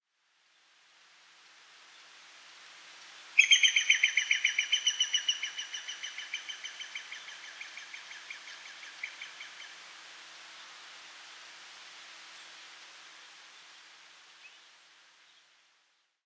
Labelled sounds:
Iberian Green Woodpecker (Picus sharpei)
- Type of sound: song
- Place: Berguedà (near Guardiola de Berguedà), Barcelona, Catalunya, Spain
- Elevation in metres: 850
- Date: 2019-08-11 07:04